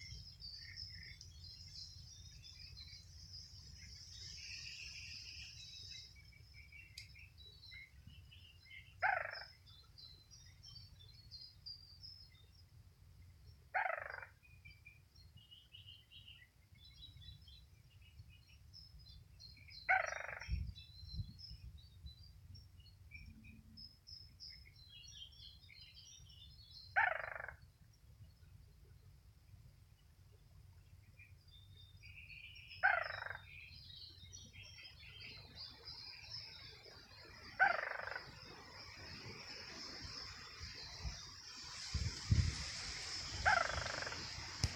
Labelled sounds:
Little Crake (Zapornia parva)